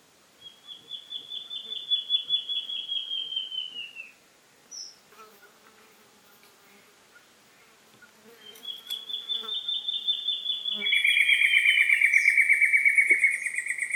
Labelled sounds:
Black-faced Antbird (Myrmoborus myotherinus)
- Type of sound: song
- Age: adult
- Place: Sinop, Cascalheiras - Mato Grosso, Brazil
- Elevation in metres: 340
- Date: 2022-09-18 8:13
- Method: in the hand